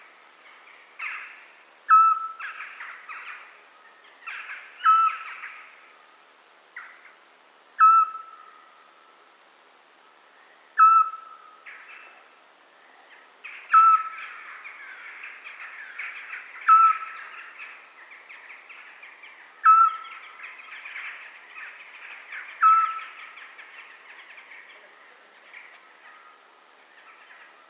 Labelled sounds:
Eurasian Scops Owl (Otus scops)
- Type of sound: song
- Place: Aspiran, Hérault, Occitanie, France
- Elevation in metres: 80
- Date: 2020-04-07 21:00